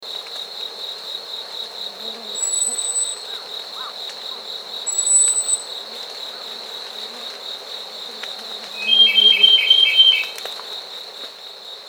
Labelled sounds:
Ryukyu Robin (Larvivora komadori)
- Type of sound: song
- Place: Yuwandake area, Amami Island, Japan
- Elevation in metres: 550
- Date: 2013-06-16 06:08
- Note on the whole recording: Same bird as XC156010, XC156011